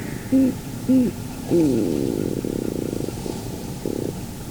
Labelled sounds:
Water Rail (Rallus aquaticus)
- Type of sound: call
- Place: Trögden, Uppsala län, Sweden
- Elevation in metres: 10
- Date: 2017-04-17 03:00
- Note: The lowest pitched grunts (200-700Hz) *Manually calculated